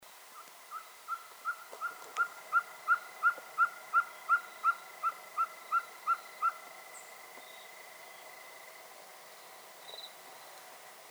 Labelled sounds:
Ferruginous Pygmy Owl (Glaucidium brasilianum)
- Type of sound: song
- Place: Edinburg, Hidalgo, Texas, United States
- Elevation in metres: 20
- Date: 2013-11-15 00:30
- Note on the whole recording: Natural song from an unseen individual (presumably the same one as in XC154972) in open Prosopis brushland. Moon was 2/3 full and waxing, giving off much light. Lots of vocalizations from night birds this night